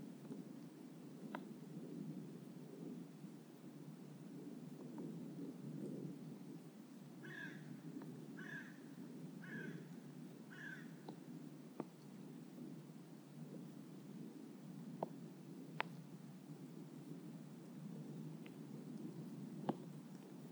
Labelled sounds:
Carrion Crow (Corvus corone)
- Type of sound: call